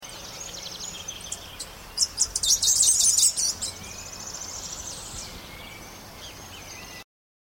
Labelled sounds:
Blue-and-yellow Tanager (Rauenia bonariensis)
- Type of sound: call
- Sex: female, male
- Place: Campo Mourão, estado do Paraná., Brazil
- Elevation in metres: 500
- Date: 2016-11-17 11:00
- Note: Birds feeding on Acnistus arborescens fruits